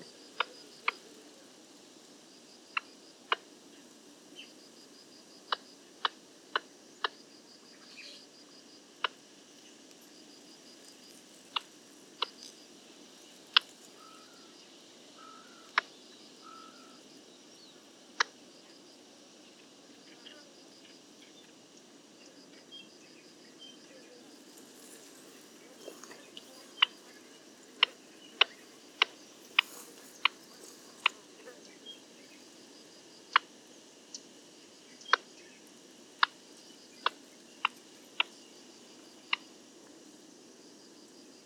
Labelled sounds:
White-breasted Waterhen (Amaurornis phoenicurus)
- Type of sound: call